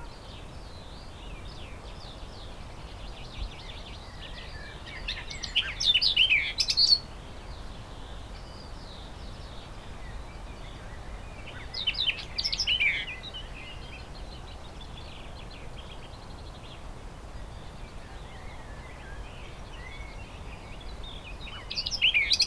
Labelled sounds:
Barred Warbler (Curruca nisoria)
- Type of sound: song